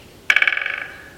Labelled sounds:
Great Spotted Woodpecker (Dendrocopos major)
- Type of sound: drumming
- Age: adult
- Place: Uppsala, Uppsala län, Sweden
- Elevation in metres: 60
- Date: 2008-05-08 16:30
- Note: The recording was not modified, but only a single drumming sequence was uploaded here for the purposes of an article